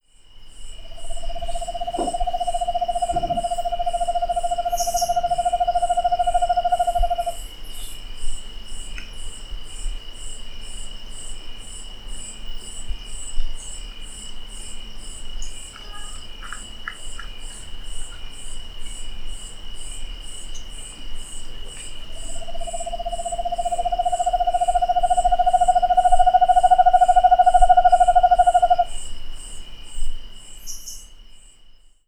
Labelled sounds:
Long-tufted Screech Owl (Megascops sanctaecatarinae)
- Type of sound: song
- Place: Praia Grande, Praia Grande, Santa Catarina, Brazil
- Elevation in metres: 280
- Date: 2016-03-13 20:21
- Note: ID 100% certain; filter: noise reduction and amplify (+5.0 dB); Atlantic semideciduous forest; 6m from mic. Recorded with ZOOM H5n and Sennheiser ME66 shotgun mic